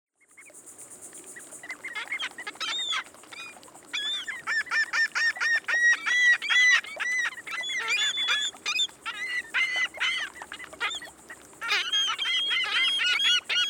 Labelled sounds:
Laughing Gull (Leucophaeus atricilla)
- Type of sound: call
- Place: Biolab Road, Canaveral National Seashore, Brevard County, Florida, United States
- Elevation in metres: 0
- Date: 2014-06-19 11:41
- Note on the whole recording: see picture of gulls feeding in mud – note feet action three dozen feeding in mud by rapidly pattering feet (foot-trembling I presume) (feet faintly heard in recording) and picking through mud for food, spread out with territorial calls